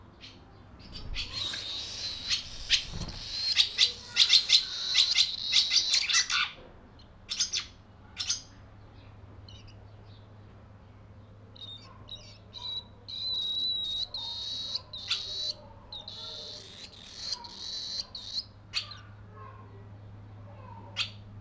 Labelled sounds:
Barn Swallow (Hirundo rustica)
- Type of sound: call, song
- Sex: female, male
- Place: Comarca Metropolitana de Sevilla (near Coria del Río), Sevilla, Andalucía, Spain
- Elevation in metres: 30
- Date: 2022-02-17 18:00
- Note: I could watch both male and female near their nest. The latest two calls are for sure from the female